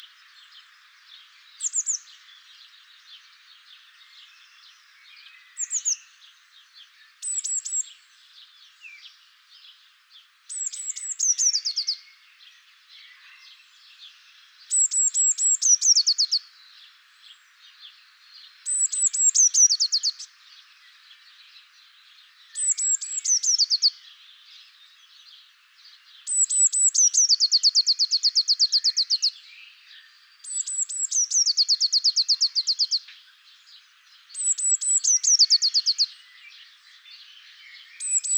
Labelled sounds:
Eurasian Blue Tit (Cyanistes caeruleus)
- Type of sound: call
- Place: Feuguerolles-Bully (Feuguerolles bourg), Calvados, Normandie, France
- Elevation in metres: 60
- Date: 2024-04-11 14:47